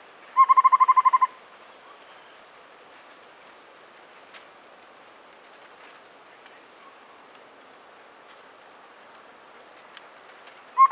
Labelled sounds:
White-browed Scimitar Babbler (Pomatorhinus schisticeps)